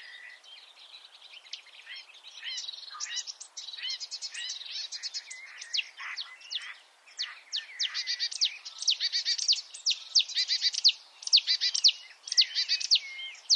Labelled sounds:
Marsh Warbler (Acrocephalus palustris)
- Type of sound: song